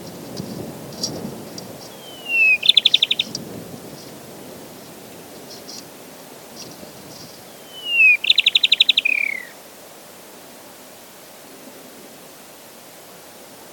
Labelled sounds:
African Rock Pipit (Anthus crenatus)
- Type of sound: song